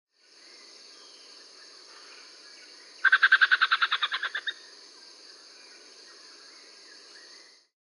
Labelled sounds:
Red-bearded Bee-eater (Nyctyornis amictus)
- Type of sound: call
- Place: River trail. Taman Negara, Pahang, Malaysia
- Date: 2014-06-01 07:00
- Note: Bird not seen, Probably this species